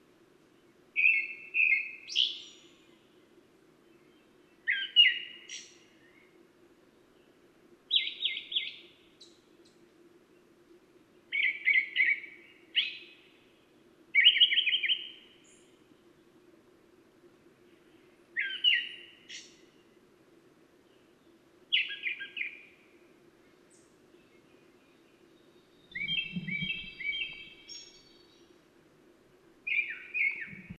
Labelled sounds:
Black Thrush (Turdus infuscatus)
- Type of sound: song